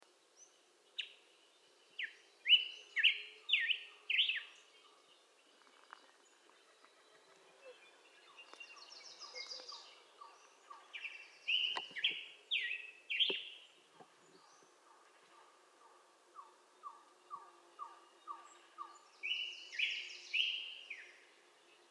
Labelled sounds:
Hepatic Tanager (Piranga hepatica)
- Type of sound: call, song
- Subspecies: hepatica
- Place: Reserva de la Chara Pinta (Tufted Jay Preserve), Sinaloa, Mexico
- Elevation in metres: 2100
- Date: 2019-04-21 08:46
- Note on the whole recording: much variation in loudness, but generally clear